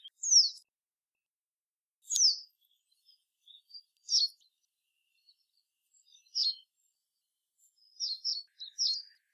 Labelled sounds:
Common Reed Bunting (Emberiza schoeniclus)
- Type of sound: call
- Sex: male
- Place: Kortrijk, West Flanders, Flanders, Belgium
- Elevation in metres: 50
- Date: 2014-05-03 09:00